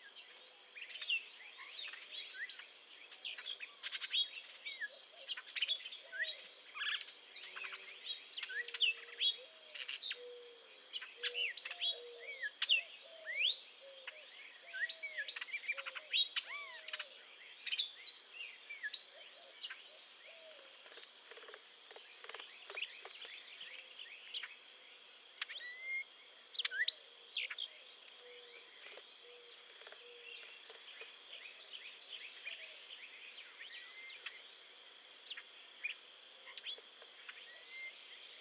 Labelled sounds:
Hooded Oriole (Icterus cucullatus)